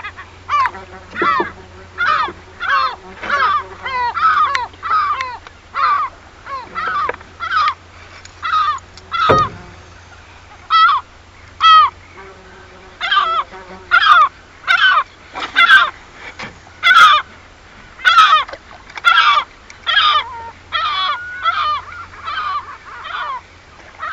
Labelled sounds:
Caspian Gull (Larus cachinnans)